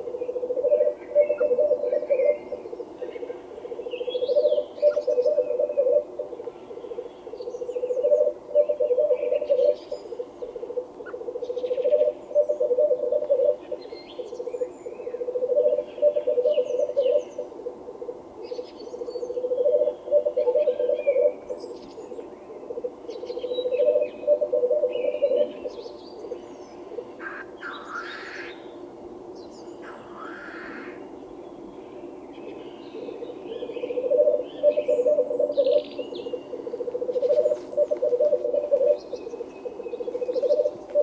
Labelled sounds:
Black Grouse (Lyrurus tetrix)